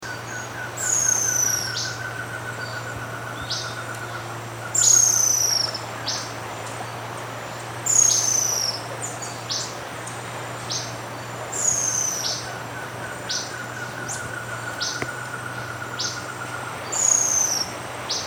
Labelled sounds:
White-whiskered Puffbird (Malacoptila panamensis)
- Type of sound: song
- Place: RNA El Paujil, Santander, Colombia
- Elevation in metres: 190
- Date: 2014-03-14 07:30